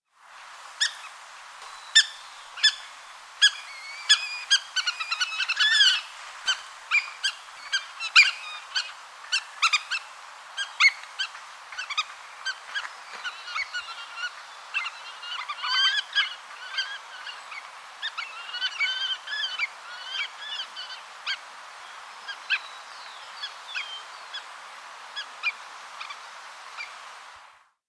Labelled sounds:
Aplomado Falcon (Falco femoralis)
- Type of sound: call
- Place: Abra Barra Negro, Amazonas, Peru
- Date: 2008-01-07 11:00
- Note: ID certainty 100%. (Archiv. tape 527 side A track 66 seq. A)